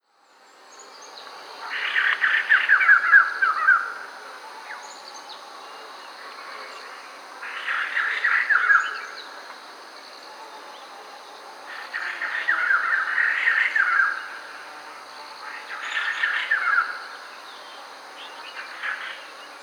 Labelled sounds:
White-crested Laughingthrush (Garrulax leucolophus)
- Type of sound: song
- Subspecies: leucolophus
- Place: Back to Nature Eco Resort - Pokhara, Kaski, Gandaki Province, Nepal
- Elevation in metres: 1030
- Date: 2023-11-01 08:49